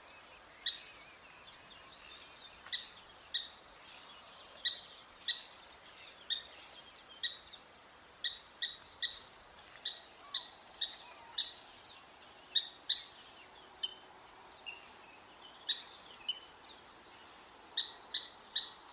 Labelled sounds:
Water Rail (Rallus aquaticus)
- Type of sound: alarm call